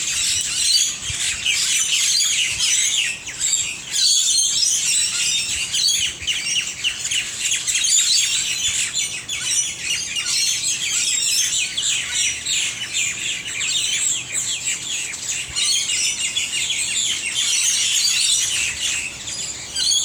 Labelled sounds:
Common Myna (Acridotheres tristis)